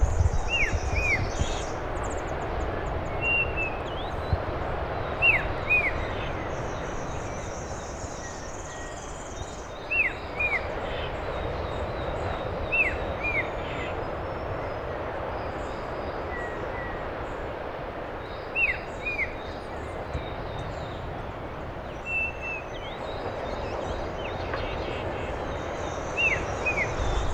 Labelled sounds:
Dusky Robin (Melanodryas vittata)
- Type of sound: call
- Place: Neck Reserve Camping Area (near South Bruny), Kingborough Council, Tasmania, Australia
- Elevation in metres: 0
- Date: 2023-09-19 07:30